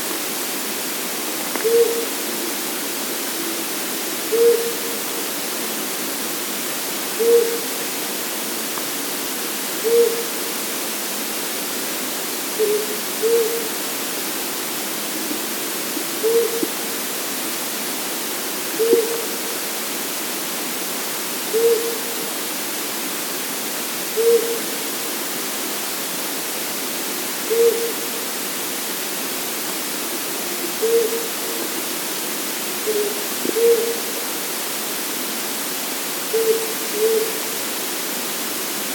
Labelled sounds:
Flammulated Owl (Psiloscops flammeolus)
- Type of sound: call